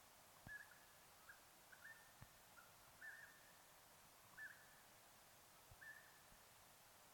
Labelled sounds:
Eurasian Pygmy Owl (Glaucidium passerinum)
- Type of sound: alarm call
- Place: Sobibór Forest, Włodawa, włodawski, lubelskie, Poland
- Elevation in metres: 170
- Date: 2022-02-20 06:00
- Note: A call as an answer to a neighboring male call